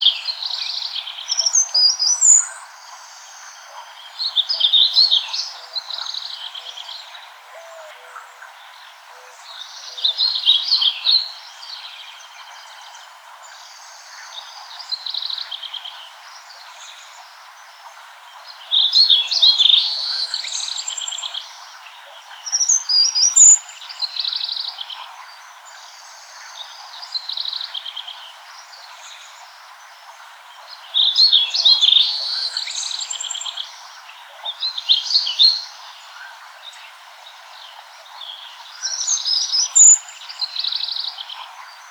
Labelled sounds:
Brown Creeper (Certhia americana)
- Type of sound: song
- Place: Atascadero, California, Cerro Alto Campground, United States
- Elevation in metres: 320
- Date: 2013-05-04 7:16
- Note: The Warbling Vireo is loud in this recording. I chose to not edit it out to keep the proper spacing between the Creeper's songs